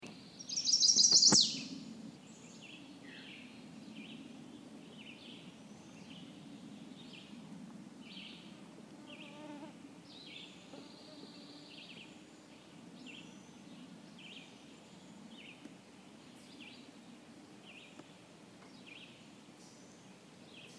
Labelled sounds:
Chestnut-sided Warbler (Setophaga pensylvanica)
- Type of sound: song
- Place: Newfield, Tompkins County, New York, United States
- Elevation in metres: 600
- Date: 2020-06-06 08:00